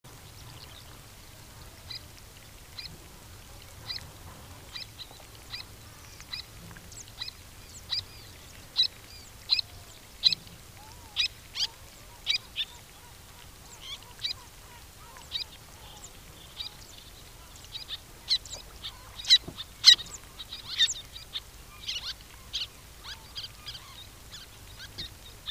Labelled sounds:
Little Tern (Sternula albifrons)
- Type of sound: flight call
- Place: salinas de bonanza, sanlúcar de barrameda, cádiz, andalucía, Spain
- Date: 2016-06-18